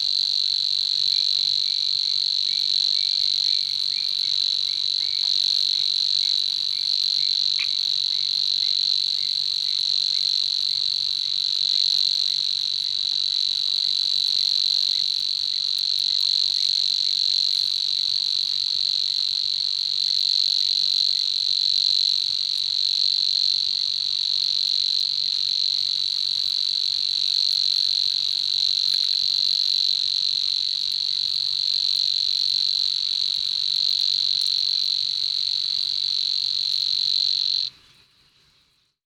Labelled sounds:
Savi's Warbler (Locustella luscinioides)
- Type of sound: song